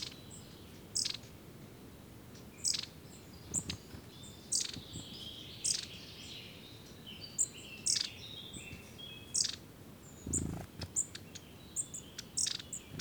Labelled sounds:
Long-tailed Tit (Aegithalos caudatus)